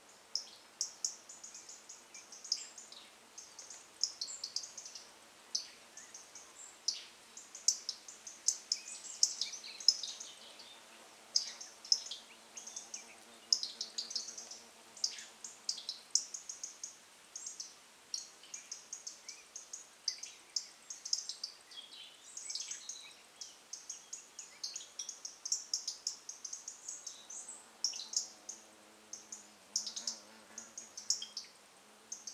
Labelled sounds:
European Robin (Erithacus rubecula)
- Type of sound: call